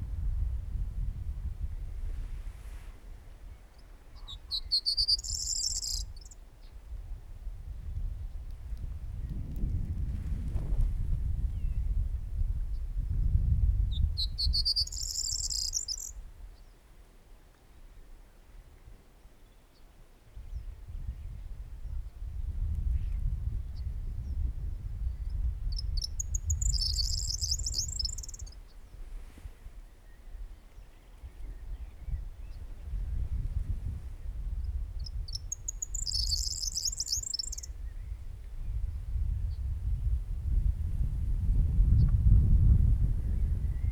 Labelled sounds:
Corn Bunting (Emberiza calandra)
- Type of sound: song